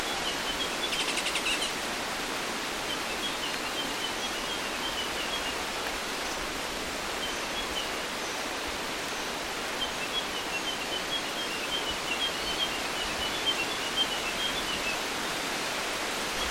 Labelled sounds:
Matinan Blue Flycatcher (Cyornis sanfordi)
- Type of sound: song
- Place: Gunung Ambang, Sulawesi, Indonesia
- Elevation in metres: 1300
- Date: 2014-09-14 09:00